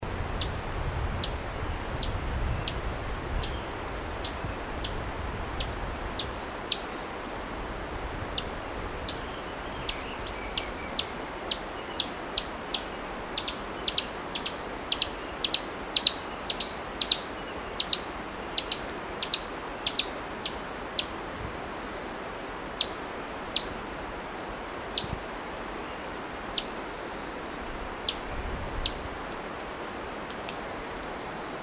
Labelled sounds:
White-throated Treerunner (Pygarrhichas albogularis)
- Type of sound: call
- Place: Reserva Nacional Altos de Lircay, VII Region., Chile
- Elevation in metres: 1500
- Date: 2008-11-02 16:30